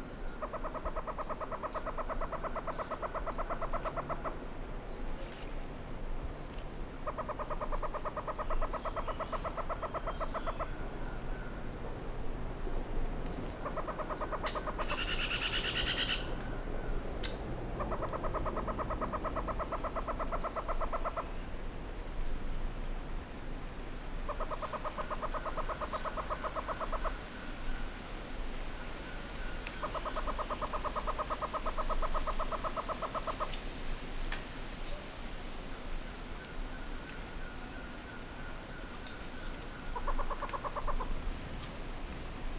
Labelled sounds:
Slaty-tailed Trogon (Trogon massena)
- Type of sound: call